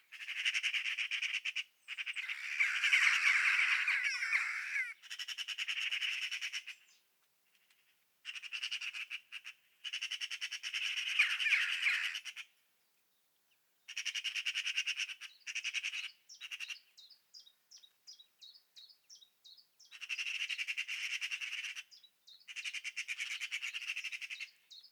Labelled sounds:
Eurasian Magpie (Pica pica)
- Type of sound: call